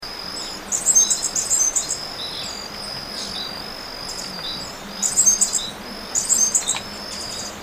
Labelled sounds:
Sooty Grassquit (Tiaris fuliginosus)
- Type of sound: song
- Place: RPPN Serra Bonita, Camacan, Bahia, Brazil
- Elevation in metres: 750
- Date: 2009-01-20 17:25